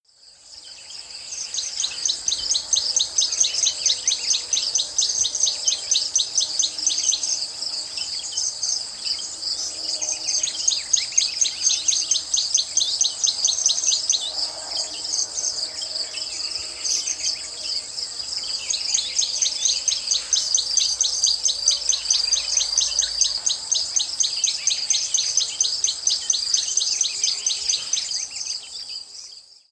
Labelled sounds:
Tawny-flanked Prinia (Prinia subflava)
- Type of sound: song
- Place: Kombo South, West Coast Region, Gambia
- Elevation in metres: 20
- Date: 2018-10-19 09:13
- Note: with Ebrima W. Barry